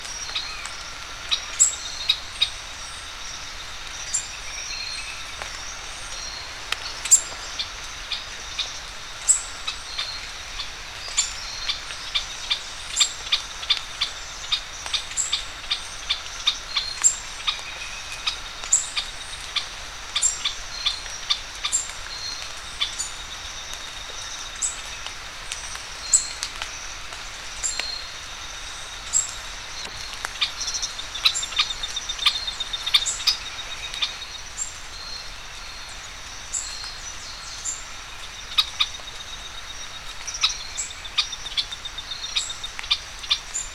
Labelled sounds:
Bahia Spinetail (Synallaxis cinerea)
- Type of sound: song
- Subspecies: cinerea
- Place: Boa Nova humid area, Bahia, Brazil
- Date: 2004-02-05 05:30
- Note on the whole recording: ID certainty 100%. (Archiv. tape 307 side B track 5 seq. C)